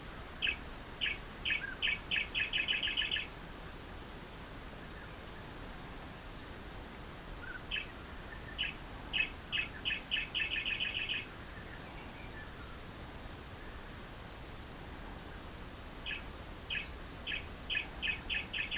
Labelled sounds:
Little Rush Warbler (Bradypterus baboecala)
- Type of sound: song
- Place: Camdeboo Local Municipality (near Graaff-Reinet), Western District, Eastern Cape, South Africa
- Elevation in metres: 700
- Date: 2020-10-30 08:30